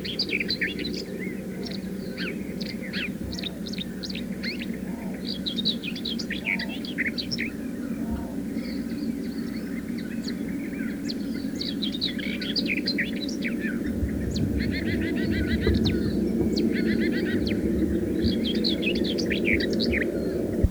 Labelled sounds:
Marsh Warbler (Acrocephalus palustris)
- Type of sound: song